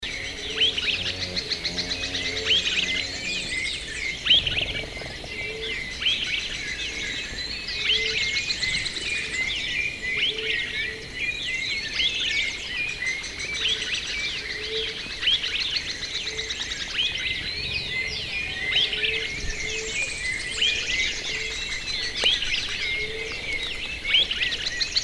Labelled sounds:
Streaked Flycatcher (Myiodynastes maculatus)
- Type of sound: dawn song
- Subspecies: solitarius
- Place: Salta: Gallinato, 1370 m, Argentina
- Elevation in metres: 1360
- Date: 2021-12-10 06:00